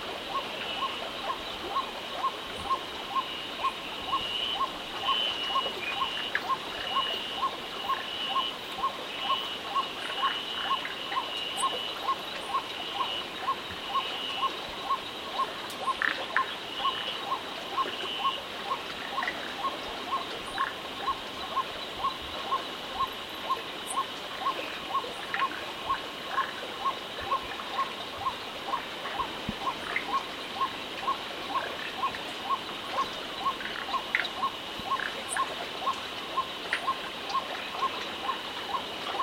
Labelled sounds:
White-breasted Waterhen (Amaurornis phoenicurus)
- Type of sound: call